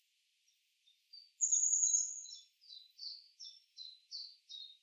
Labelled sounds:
Grey Wagtail (Motacilla cinerea)
- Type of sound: call
- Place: Landkreis Dahme-Spreewald (near Heidesee), Brandenburg, Germany
- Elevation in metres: 30
- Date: 2023-07-12 09:42